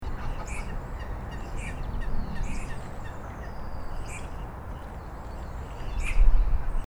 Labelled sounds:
Red-crested Pochard (Netta rufina)
- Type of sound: call
- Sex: male
- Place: Great Britain, Nottinghamshire, England, United Kingdom
- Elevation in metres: 40
- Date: 2020-01-30 10:00
- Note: Calls from group of 10 feral birds on park lake